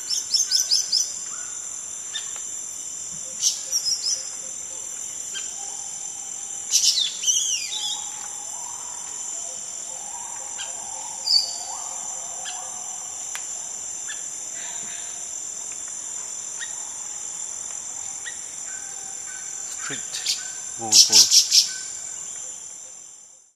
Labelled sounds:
Streaked Bulbul (Ixos malaccensis)
- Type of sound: song